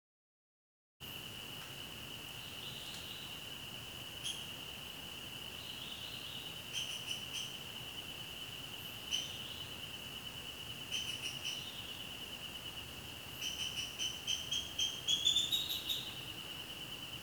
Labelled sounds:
Scale-crested Pygmy Tyrant (Lophotriccus pileatus)
- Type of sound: song
- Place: Ibagué, Tolima, Colombia
- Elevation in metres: 1880
- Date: 2021-05-09 14:30